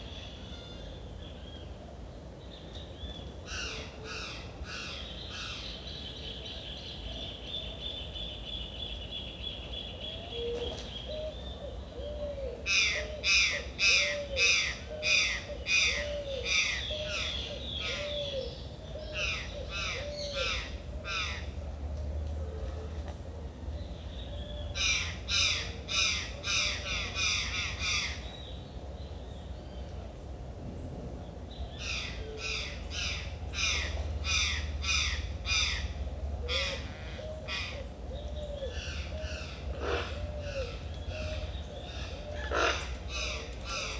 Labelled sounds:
Curl-crested Jay (Cyanocorax cristatellus)
- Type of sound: call
- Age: adult
- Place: Zoológico Municipal de Guarulhos, Guarulhos, São Paulo, Brazil
- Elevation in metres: 750
- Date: 2020-06-30 06:25